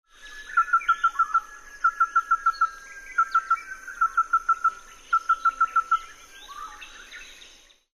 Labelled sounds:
Yellow-throated Tinkerbird (Pogoniulus subsulphureus)